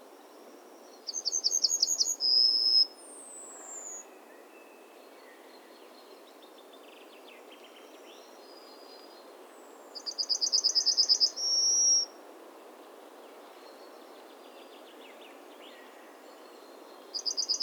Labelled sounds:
Yellowhammer (Emberiza citrinella)
- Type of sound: song